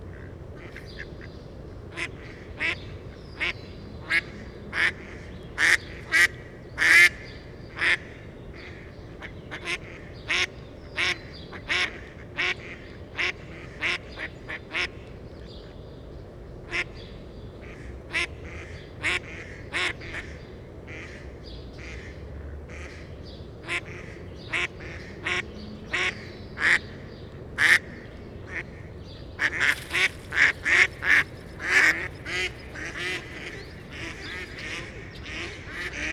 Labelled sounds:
Mallard (Anas platyrhynchos)
- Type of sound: call
- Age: adult
- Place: Parc La Fontaine, Montréal, Québec, Canada
- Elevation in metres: 50
- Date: 2023-06-23 06:30
- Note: Quacking from a group of mallards, several individuals at once. No filters applied, normalized to -3dB